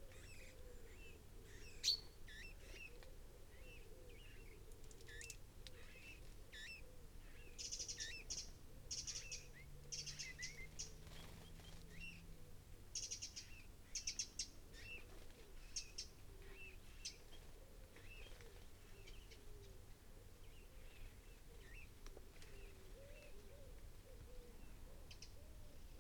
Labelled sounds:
Eurasian Bullfinch (Pyrrhula pyrrhula)
- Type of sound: call